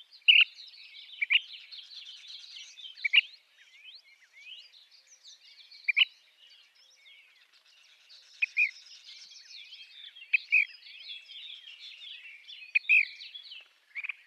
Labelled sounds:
Ash-throated Flycatcher (Myiarchus cinerascens)
- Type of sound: call